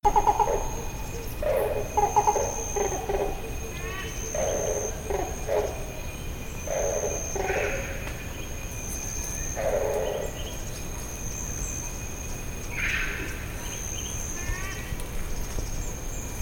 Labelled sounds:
Great Blue Turaco (Corythaeola cristata)
- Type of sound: call
- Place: Tiwai Island Wildlife Sanctuary, Sierra Leone
- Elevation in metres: 130
- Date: 2022-12-05 10:30